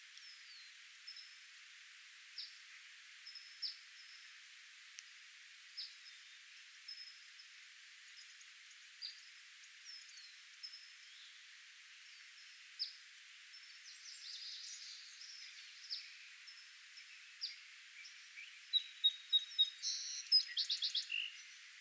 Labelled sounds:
Song Sparrow (Melospiza melodia)
- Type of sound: song